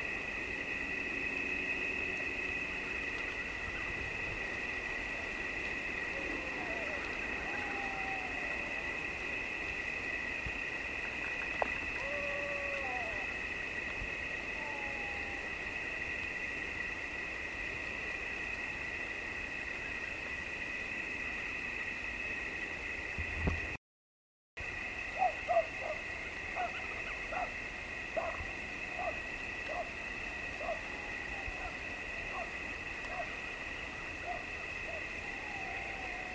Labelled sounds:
Fea's Petrel (Pterodroma feae)